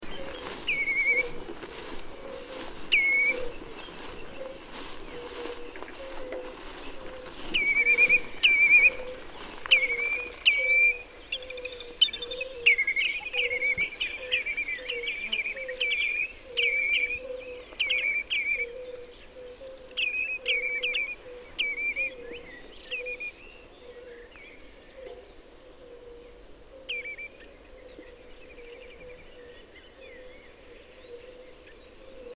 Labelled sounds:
Common Redshank (Tringa totanus)
- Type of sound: call allarm
- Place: Meadows near John village (łąki koło Janówka) I, Poland
- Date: 2012-05-28 19:40
- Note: allarm near pull